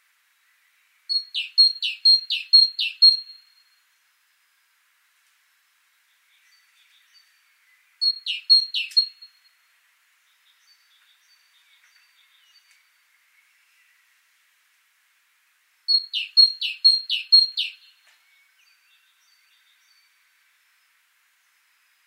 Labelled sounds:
Great Tit (Parus major)
- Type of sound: song